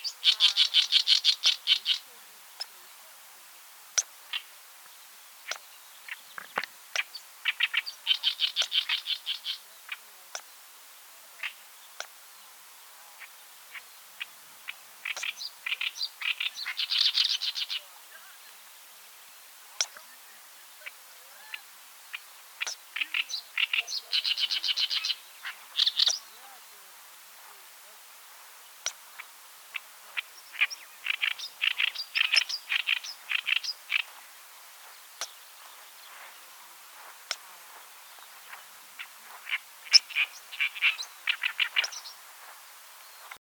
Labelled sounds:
Oriental Reed Warbler (Acrocephalus orientalis)
- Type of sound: song